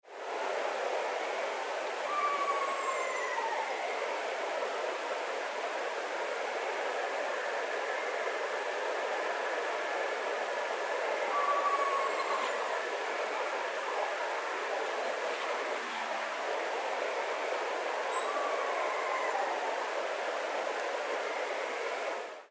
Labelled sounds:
Eastern Screech Owl (Megascops asio)
- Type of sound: call
- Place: Centre d'interprétation du Ruisseau McFee, Venise-en-Québec, Le Haut-Richelieu, Québec, Canada
- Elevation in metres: 30
- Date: 2016-05-24 20:45
- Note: One adult (red form) calling from a low branch near nest box. Habitat: swamp, shrubland, young deciduous forest